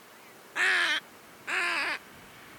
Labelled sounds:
Little Egret (Egretta garzetta)
- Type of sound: flight call
- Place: Arrondissement de Cherbourg (near Vicq-sur-Mer), Manche, Normandy, France
- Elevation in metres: 0
- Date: 2022-10-17 14:30